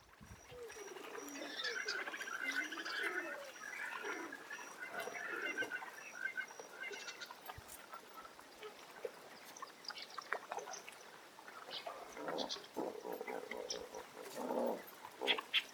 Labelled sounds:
Black Crake (Zapornia flavirostra)
- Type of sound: call
- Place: Mvuu, Liwonde, Malawi
- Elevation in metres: 480
- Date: 2009-08-08 17:00